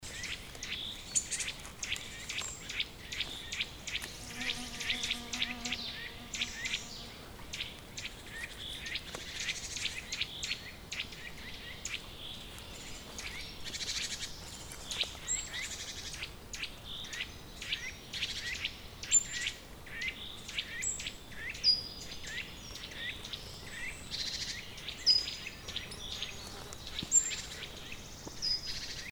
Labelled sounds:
Eurasian Nuthatch (Sitta europaea)
- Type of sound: alarm call
- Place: Püspökhatvan, Váci, Pest County, Hungary
- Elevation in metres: 240
- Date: 2016-06-19 12:47
- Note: The recording was not modified. The bird was alarming, probably at my presence, from a nearby tree trunk